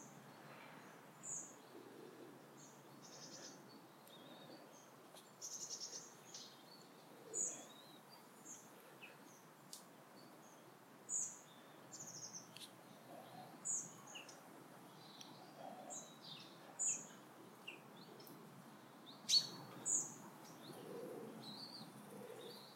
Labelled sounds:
Spotted Flycatcher (Muscicapa striata)
- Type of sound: call